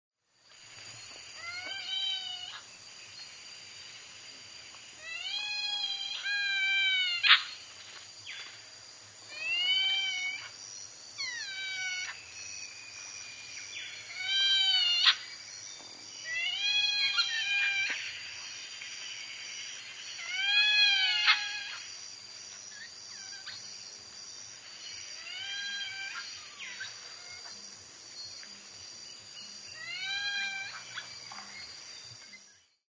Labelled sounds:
Strong-billed Woodcreeper (Xiphocolaptes promeropirhynchus)